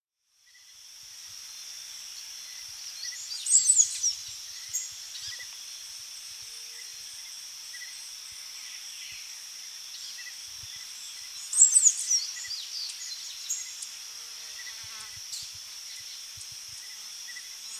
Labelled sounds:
Dull-colored Grassquit (Asemospiza obscura)
- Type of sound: song
- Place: Nirgua area, San Felipe, Venezuela
- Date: 2007-08-16 08:00
- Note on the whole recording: ID certainty 100%. (Archiv. tape 512 side A track 5 seq. A)